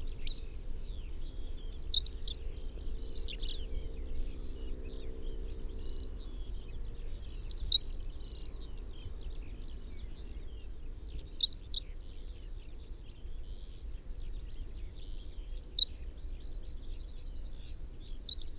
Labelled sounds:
Western Yellow Wagtail (Motacilla flava)